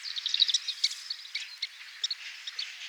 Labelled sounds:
Kentish Plover (Charadrius alexandrinus)
- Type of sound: flight call
- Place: Lège-Cap-Ferret, Gironde, Nouvelle-Aquitaine, France
- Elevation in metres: 10
- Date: 2019-10-23 09:00